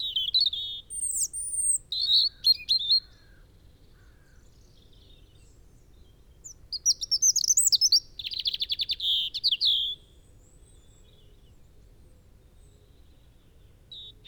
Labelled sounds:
European Robin (Erithacus rubecula)
- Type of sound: song